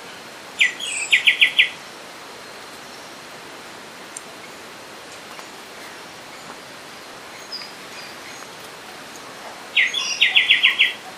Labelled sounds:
White-winged Becard (Pachyramphus polychopterus)
- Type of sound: song
- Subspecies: polychopterus
- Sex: male
- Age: adult
- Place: ESEC de Murici, Murici-AL, Alagoas, Brazil
- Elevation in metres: 600
- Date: 2022-01-12 7:47